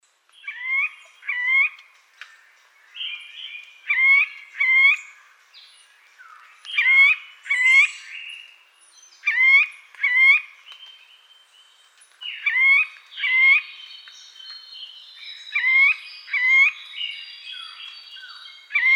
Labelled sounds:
Ruddy Foliage-gleaner (Clibanornis rubiginosus)
- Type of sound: call
- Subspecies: veraepacis
- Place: Campamento El Triunfo, Chiapas, Mexico
- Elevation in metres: 1900
- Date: 2015-03-26 07:01
- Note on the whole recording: interval shortened at 1:28; Individual No 2 recorded on this date